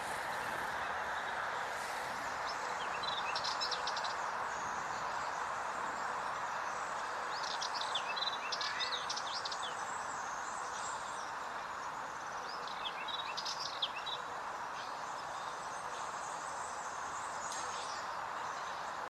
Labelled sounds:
Sardinian Warbler (Curruca melanocephala)
- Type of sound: song